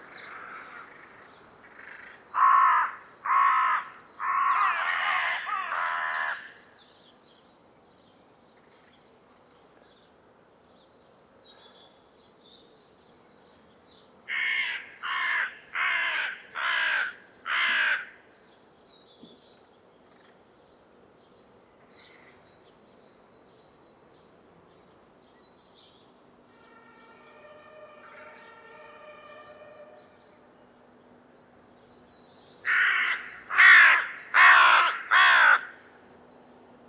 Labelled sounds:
Hooded Crow (Corvus cornix)
- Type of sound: alarm call
- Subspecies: cornix
- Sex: female, male
- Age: adult
- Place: Berlin-Kreuzberg, Mariannenplatz, Germany
- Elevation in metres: 40
- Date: 2024-04-29 06:06
- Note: Hooded crow (Corvus cornix): A number of local crow couples argue about a territorial issue. Urban park environment with maple, poplar, basswood and plane trees, and also some bushes and lawns. Zoom H1essential; Gain: 22 dB; NR: -12 dB; HPF: Yes; LPF: No; SNR-Quality: A (55 dB ISO /ITU). Weather: 15° C, light wind nw, hazy sky